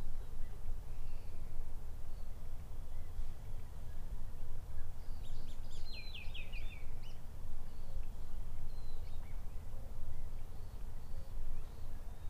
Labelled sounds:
White-winged Becard (Pachyramphus polychopterus)
- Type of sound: song